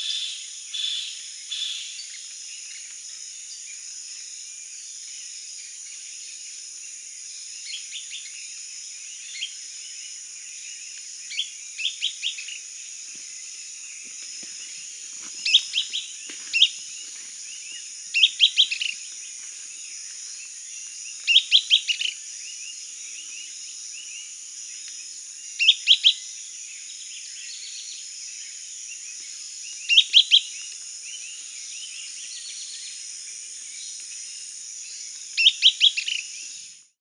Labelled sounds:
Yellow Tyrannulet (Capsiempis flaveola)
- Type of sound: dawn song